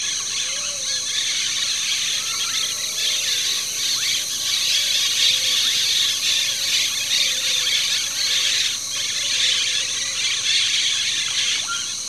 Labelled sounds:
Green Parakeet (Psittacara holochlorus)
- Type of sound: call
- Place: Hotel Talinul grounds, San Luis Potosí 100 -, Mexico
- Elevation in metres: 300
- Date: 2000-06-08 07:00